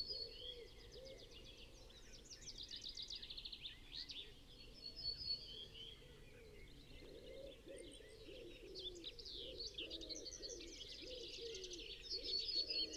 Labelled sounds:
Ortolan Bunting (Emberiza hortulana)
- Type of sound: song